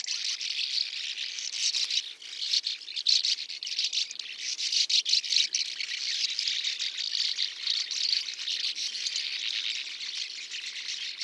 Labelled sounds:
Pale Martin (Riparia diluta)